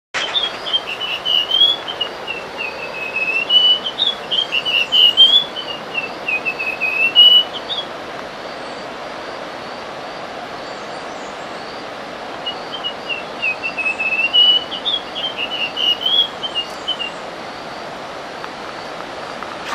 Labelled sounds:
Russet-crowned Warbler (Myiothlypis coronata)
- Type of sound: song
- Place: Baños de Agua Santa, Cantón Baños, Tungurahua, Ecuador
- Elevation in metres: 2401
- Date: 2016-04-25 7:20
- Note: quick chirps, 4/25.7:20am.lowpoint